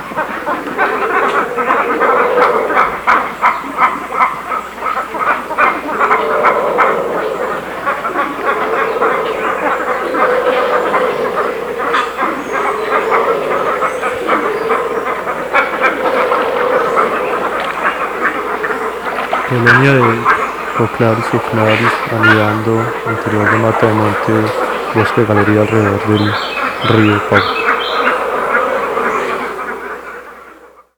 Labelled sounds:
Boat-billed Heron (Cochlearius cochlearius)
- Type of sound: call